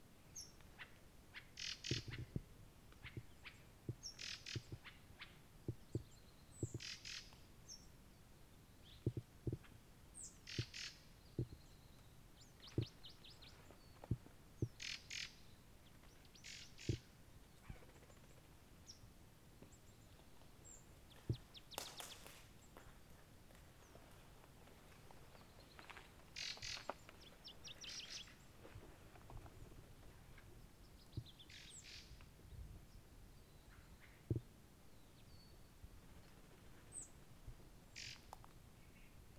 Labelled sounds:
Yemen Thrush (Turdus menachensis)
- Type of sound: call
- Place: جلسات منتزة جدر (near Al Bahah), Al Mandaq, Al Bahah Province, Saudi Arabia
- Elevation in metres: 2100
- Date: 2021-09-24 07:30